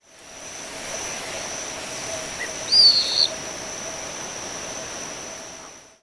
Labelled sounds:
Pallid Swift (Apus pallidus)
- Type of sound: flight call
- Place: Marjal dels Moros (Sagunt), Valencia, Comunidad Valenciana, Spain
- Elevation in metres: 0
- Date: 2020-06-17 20:39
- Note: Entorno de carrizo, lámina de agua somera y Tamarix